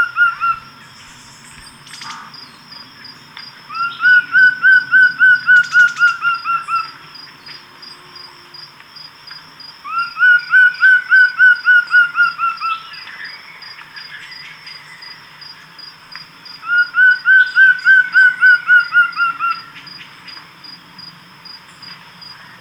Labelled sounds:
Plumbeous Antvireo (Dysithamnus plumbeus)
- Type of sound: song